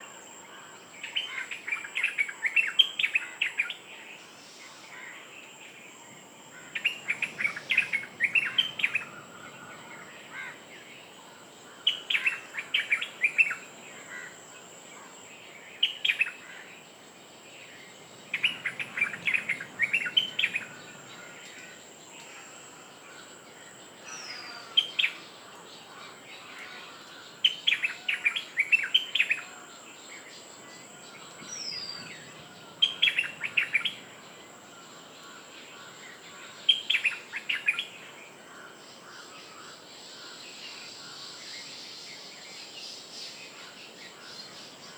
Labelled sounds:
White-browed Bulbul (Pycnonotus luteolus)
- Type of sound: song
- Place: Tangalle, Hambantota, Southern Province, Sri Lanka
- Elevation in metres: 0
- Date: 2015-01-23 06:30
- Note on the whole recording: background surf; no filter